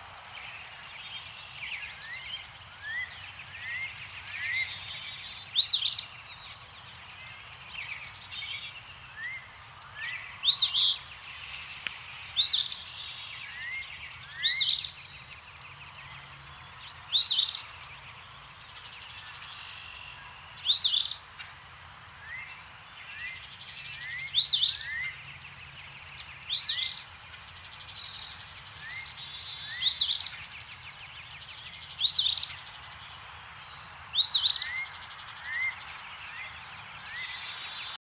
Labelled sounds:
Eastern Phoebe (Sayornis phoebe)
- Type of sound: song